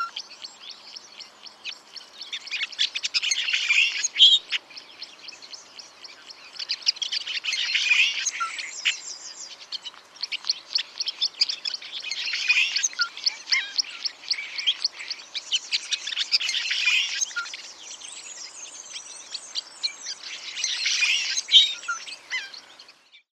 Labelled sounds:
Cape Sugarbird (Promerops cafer)
- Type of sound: song